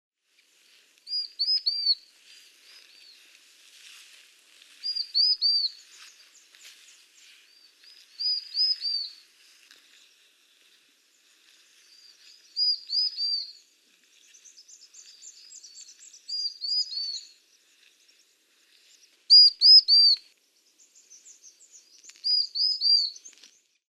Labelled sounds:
Brown-throated Fulvetta (Fulvetta ludlowi)
- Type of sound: song
- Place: Sela pass area, Arrunachal Pradesh, India
- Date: 2018-04-04 08:00